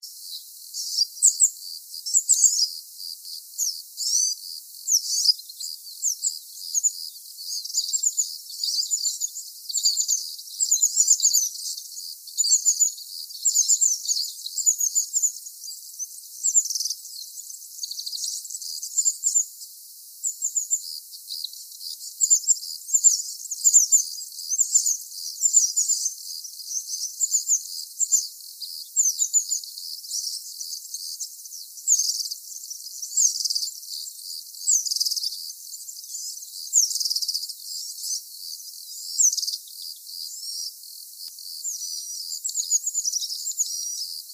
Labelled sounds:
European Serin (Serinus serinus)
- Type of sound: call
- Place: Sigean, Aude, Languedoc-Roussillon, France
- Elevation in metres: 0
- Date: 2013-06-04 18:00
- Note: In scrubland with pines, not far from a salty pond. Thank you in advance for your suggestions. Best regards. Bernard Identification by José Carlos Sires